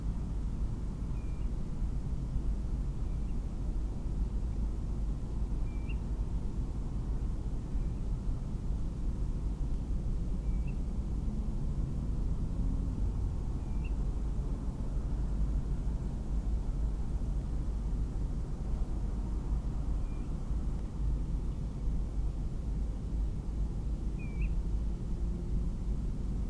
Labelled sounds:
Common Ringed Plover (Charadrius hiaticula)
- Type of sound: nocturnal flight call
- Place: Jarrow, County Durham, Great Britain, United Kingdom
- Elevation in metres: 30
- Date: 2020-08-11 01:12